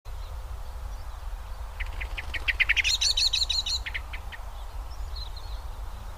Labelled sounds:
Common Blackbird (Turdus merula)
- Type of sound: alarm call
- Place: espartinas, sevilla, andalucía, Spain
- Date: 2017-02-26